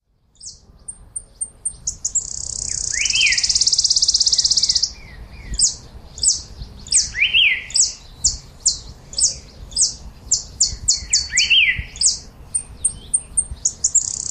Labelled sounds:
Gansu Leaf Warbler (Phylloscopus kansuensis)
- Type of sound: song
- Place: Haidong, Qinghai, China
- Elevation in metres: 2700
- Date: 2013-06-12 16:00